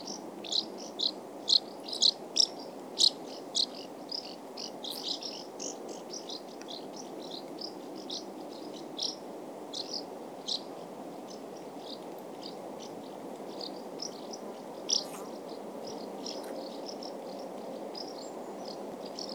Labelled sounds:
Common House Martin (Delichon urbicum)
- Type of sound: call
- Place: Västermark, Umeå, Västerbottens län, Sweden
- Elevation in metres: 220
- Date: 2017-08-01 10:30